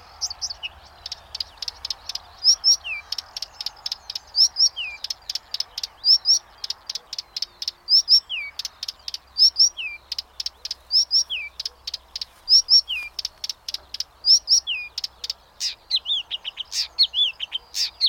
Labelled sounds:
Blyth's Reed Warbler (Acrocephalus dumetorum)
- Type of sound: song